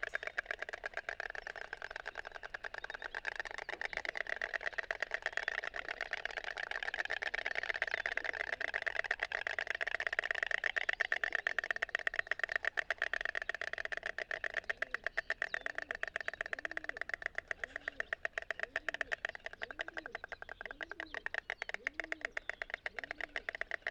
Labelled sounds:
White Stork (Ciconia ciconia)
- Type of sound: bill clapping